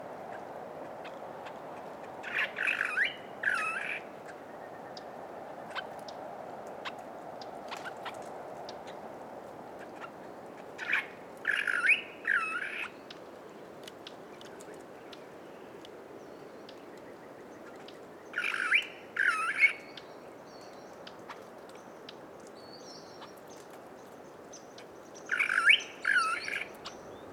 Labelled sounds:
White-browed Babbler (Pomatostomus superciliosus)
- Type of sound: call, song
- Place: Gluepot, South Australia, Australia
- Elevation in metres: 80
- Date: 2021-09-19 08:30
- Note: A pair of White-Browed Babblers foraging from tree to tree for breakfast in mallee scrub. Their voices are clear, pitched above the soughing of the wind through sheoaks and gums